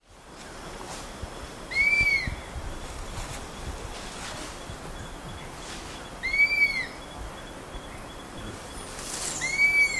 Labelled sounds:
Dusky-capped Flycatcher (Myiarchus tuberculifer)
- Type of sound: song
- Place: Altamira, Barinas, Venezuela
- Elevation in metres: 120
- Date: 2011-01-30 00:00